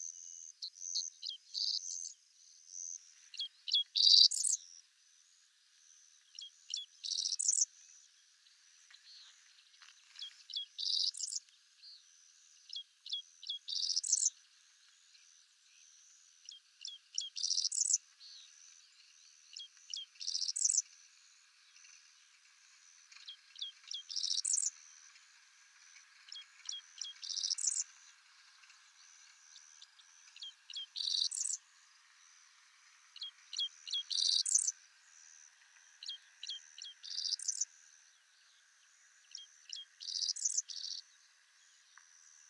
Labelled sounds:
Dickcissel (Spiza americana)
- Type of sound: song